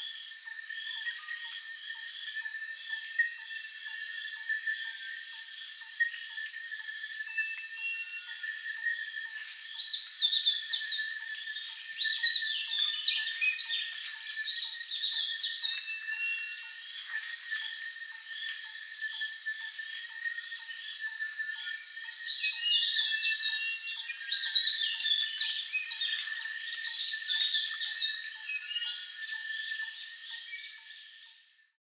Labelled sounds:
Green Crombec (Sylvietta virens)
- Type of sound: song